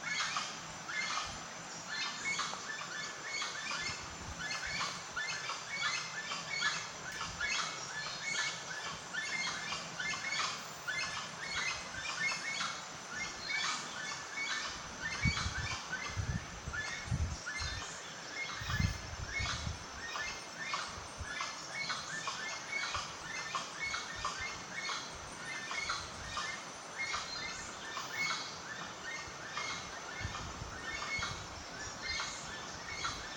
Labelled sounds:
Grey-headed Chachalaca (Ortalis cinereiceps)
- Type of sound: alarm call